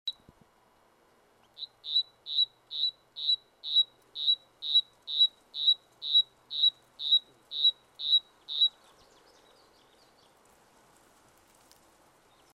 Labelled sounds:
Benguet Bush Warbler (Locustella seebohmi)
- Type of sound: song
- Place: Luzon; Mt. Polis, Philippines
- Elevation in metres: 1900
- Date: 2010-04-12